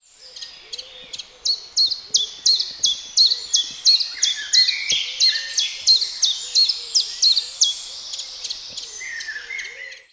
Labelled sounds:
Common Chiffchaff (Phylloscopus collybita)
- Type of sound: song
- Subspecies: collybita
- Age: adult
- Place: Doornendijk, Assenede, East Flanders, Flanders, Belgium
- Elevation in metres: 0
- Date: 2022-05-06 07:00